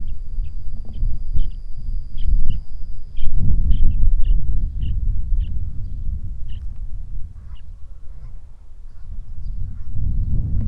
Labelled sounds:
Pectoral Sandpiper (Calidris melanotos)
- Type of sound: call
- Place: Canada do Quinhão Grande, Praia da Vitória, Azores, Portugal
- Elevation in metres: 340
- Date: 2022-09-04 17:21